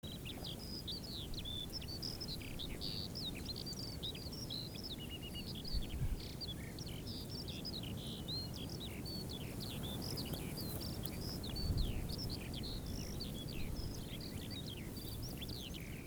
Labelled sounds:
Eurasian Skylark (Alauda arvensis)
- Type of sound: song
- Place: Sharlyksky District, Orenburgskaya oblast, Russian Federation
- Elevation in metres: 200
- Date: 2014-04-27 08:30